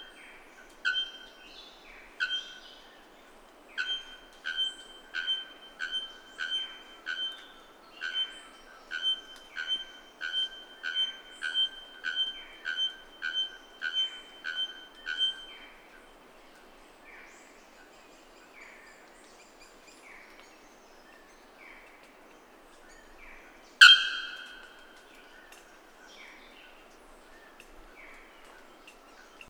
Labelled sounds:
Bare-throated Bellbird (Procnias nudicollis)
- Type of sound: canto